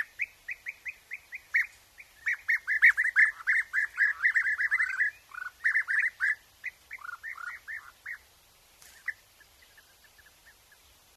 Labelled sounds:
European Bee-eater (Merops apiaster)